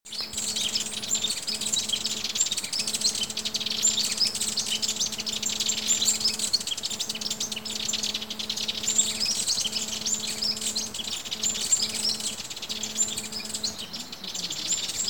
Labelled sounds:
Superciliaried Hemispingus (Thlypopsis superciliaris)
- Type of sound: song
- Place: Guaca, Santander, Colombia
- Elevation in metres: 2700
- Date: 2017-09-15 08:00